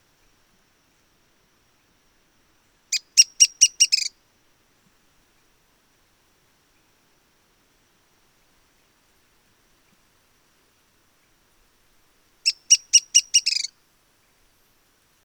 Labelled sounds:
Plumbeous-crowned Tyrannulet (Phyllomyias plumbeiceps)
- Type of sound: song